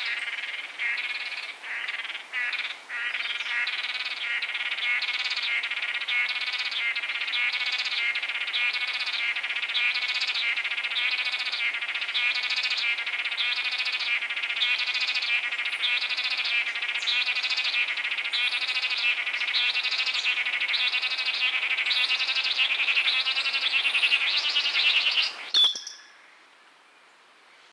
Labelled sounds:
Blue-backed Manakin (Chiroxiphia pareola)
- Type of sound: song